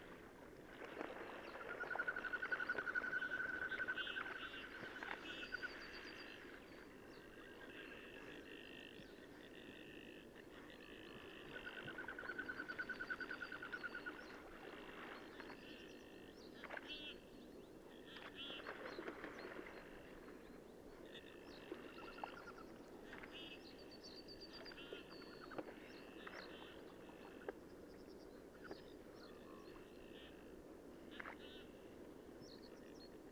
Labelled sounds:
Common Goldeneye (Bucephala clangula)